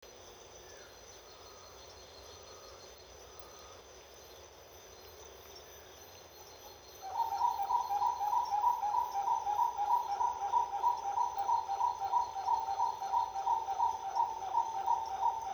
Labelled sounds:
Spot-winged Wood Quail (Odontophorus capueira)
- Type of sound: call, song
- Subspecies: capueira
- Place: Bertioga, São Paulo, Brazil
- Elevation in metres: 10
- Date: 2021-11-06 04:30